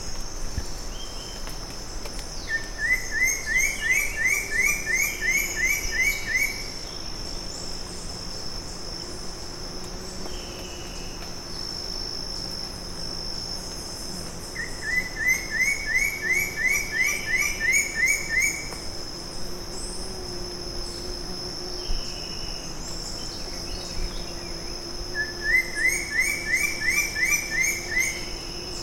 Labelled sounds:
Fulvous Antshrike (Frederickena fulva)
- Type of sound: song
- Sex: male
- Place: Reserva Natural La Isla Escondida, Orito, Putumayo, Colombia
- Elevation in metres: 850
- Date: 2018-02-10 07:00
- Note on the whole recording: Male responding to playback, generally remaining about 2-3 off the ground in tangly undergrowth